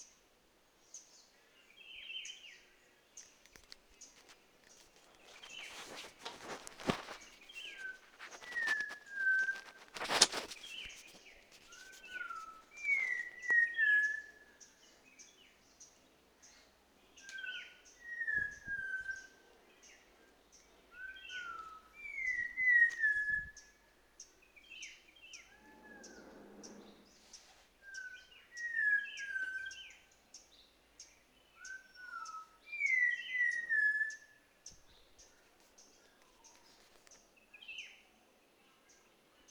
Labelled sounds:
Malabar Whistling Thrush (Myophonus horsfieldii)
- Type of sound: call